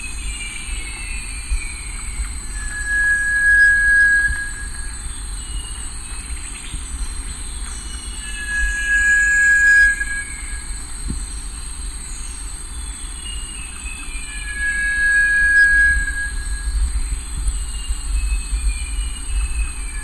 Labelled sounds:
Rail-babbler (Eupetes macrocerus)
- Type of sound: song